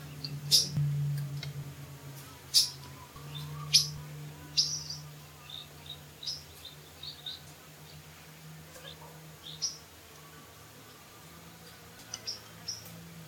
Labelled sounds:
Silver-beaked Tanager (Ramphocelus carbo)
- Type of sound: call
- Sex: male
- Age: adult
- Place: Condomínio Tucunaré, Sinop-Mato Grosso, Brazil
- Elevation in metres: 320
- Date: 2022-09-17 16:27
- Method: in the hand